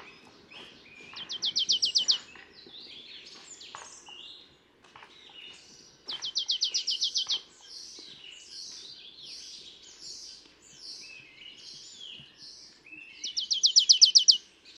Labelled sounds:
Marsh Tit (Poecile palustris)
- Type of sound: song